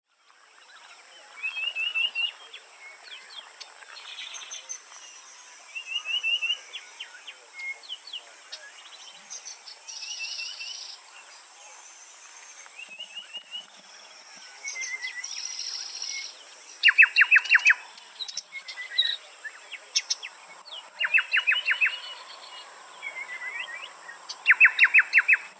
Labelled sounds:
Papyrus Gonolek (Laniarius mufumbiri)
- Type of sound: call, song
- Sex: female, male
- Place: Queen Elizabeth National Park, Bushenyi, Western Region, Uganda
- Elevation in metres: 950
- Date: 2015-03-03 06:27